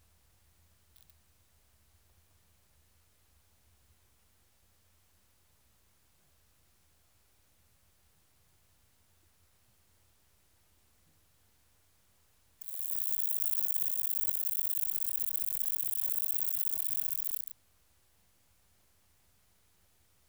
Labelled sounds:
Long-winged Conehead (Conocephalus fuscus)
- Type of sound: calling song